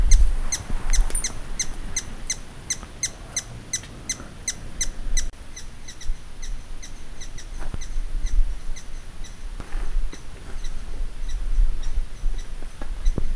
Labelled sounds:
Fiery-throated Hummingbird (Panterpe insignis)
- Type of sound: song
- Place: Volcan Baru National Park, Boquete, Chiriqui, Panama
- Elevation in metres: 2500
- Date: 2017-11-26 15:35
- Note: Hummingbird was perched about 8 m from us. I merged two recordings of the same bird taken about 1 minute apart. Recording was normalized to -3 dB